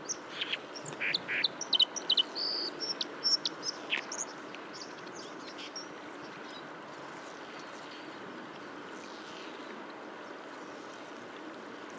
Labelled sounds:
White-throated Dipper (Cinclus cinclus)
- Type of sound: song
- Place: Münster VS, Goms, Wallis, Switzerland
- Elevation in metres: 1300
- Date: 2019-02-04 10:16